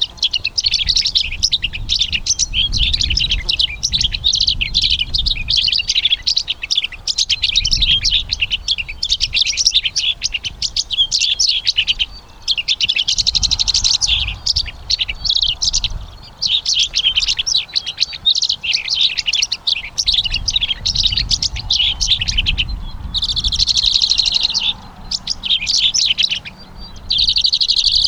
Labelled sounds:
Melodious Lark (Mirafra cheniana)